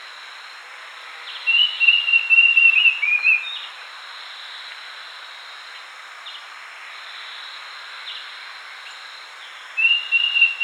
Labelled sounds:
Pale Blue Flycatcher (Cyornis unicolor)
- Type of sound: song